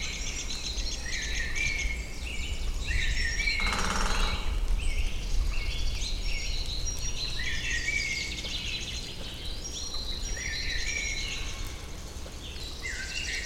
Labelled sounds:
Great Spotted Woodpecker (Dendrocopos major)